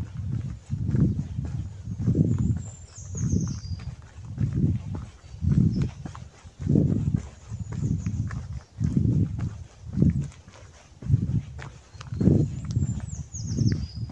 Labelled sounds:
Eurasian Treecreeper (Certhia familiaris)